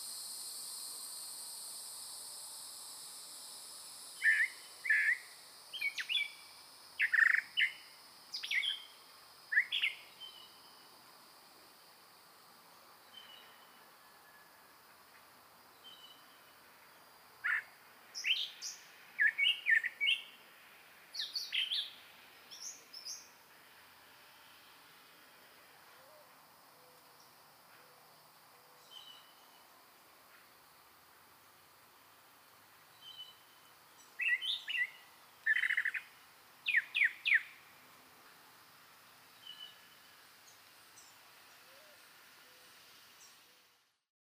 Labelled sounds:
Brown Thrasher (Toxostoma rufum)
- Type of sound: song